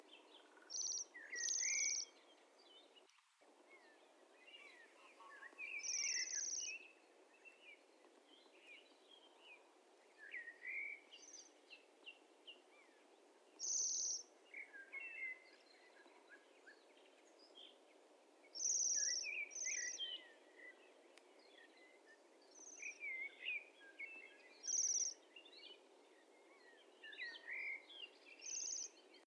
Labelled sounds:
Bohemian Waxwing (Bombycilla garrulus)
- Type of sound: call
- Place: Oder-Spree (near Spreenhagen), Brandenburg, Germany
- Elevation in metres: 40
- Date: 2020-04-05 06:50